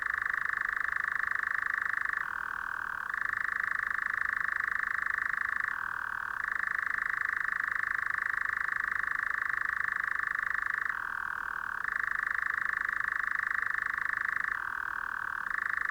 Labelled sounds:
European Nightjar (Caprimulgus europaeus)